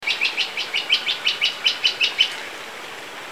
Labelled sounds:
Brown-backed Honeyeater (Ramsayornis modestus)
- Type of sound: call
- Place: Sorong Timur, Kota Sorong, Papua Barat, Indonesia
- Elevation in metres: 2
- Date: 2019-08-03 16:30